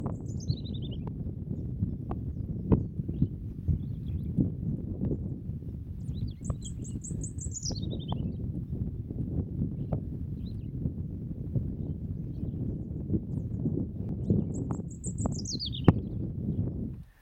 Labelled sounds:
Pink-breasted Lark (Calendulauda poecilosterna)
- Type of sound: song
- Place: Shaba National Reserve, Kenya
- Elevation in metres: 950
- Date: 2023-04-06 11:00